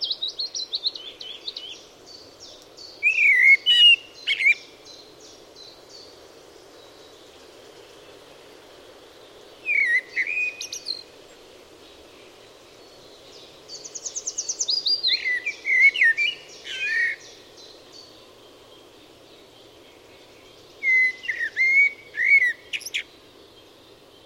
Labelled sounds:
Common Blackbird (Turdus merula)
- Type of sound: song